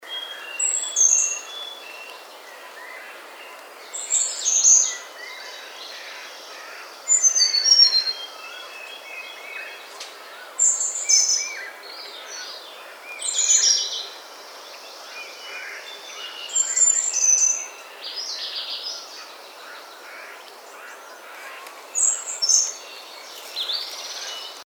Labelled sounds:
Snowy-browed Flycatcher (Ficedula hyperythra)
- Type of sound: song
- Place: Wawu Shan (entrance road), Sichuan, China
- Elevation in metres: 1600
- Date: 2006-05-01 08:30
- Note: Male. After playback